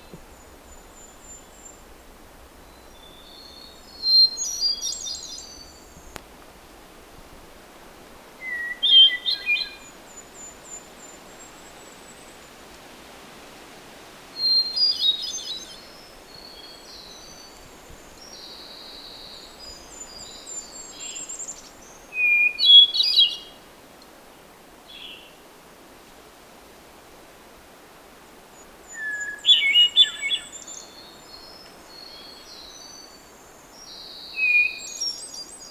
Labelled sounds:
Hermit Thrush (Catharus guttatus)
- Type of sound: song